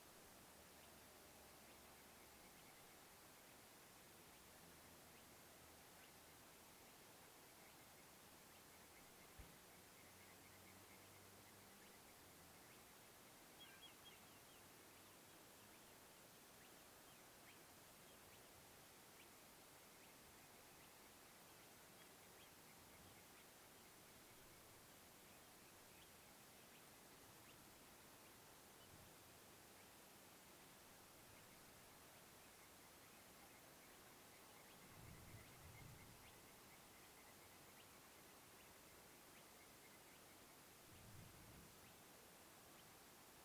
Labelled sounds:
Spotted Crake (Porzana porzana)
- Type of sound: song